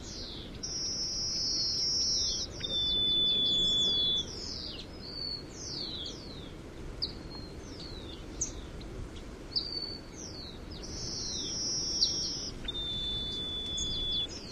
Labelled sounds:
Paramo Seedeater (Catamenia homochroa)
- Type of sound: song